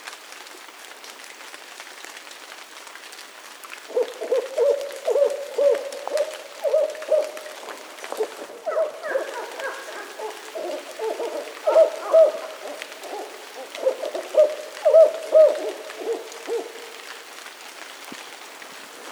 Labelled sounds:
Fulvous Owl (Strix fulvescens)
- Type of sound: song